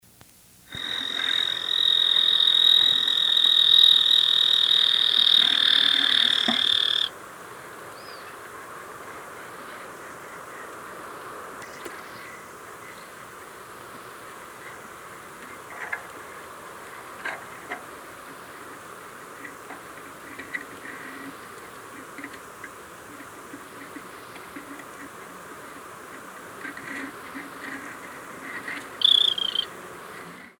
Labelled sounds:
Paramo Tapaculo (Scytalopus opacus)
- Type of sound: male song after playback
- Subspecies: androstictus
- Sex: male
- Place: Cordillera las Lagunillas, Zamora-Chinchipe, Ecuador
- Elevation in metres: 3000
- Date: 1992-11-08 7:05
- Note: Collected (ZMUC 80124). Tape ref. LXIA 23-25